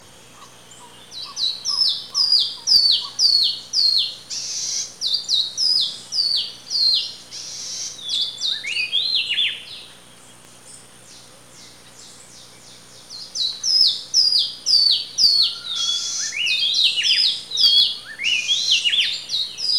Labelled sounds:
Canyon Wren (Catherpes mexicanus)
- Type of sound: song
- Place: Gomez Farias area, Tamaulipas, Mexico
- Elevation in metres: 100
- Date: 2000-06-05 10:00
- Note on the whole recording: ID certainty 100%. (Archiv. tape 104 side A track 34 seq. B)